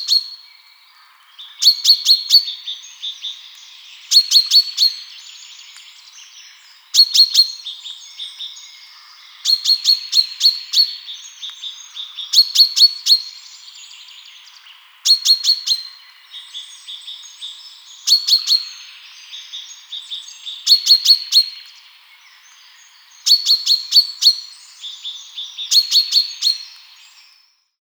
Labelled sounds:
Common Chaffinch (Fringilla coelebs)
- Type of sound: call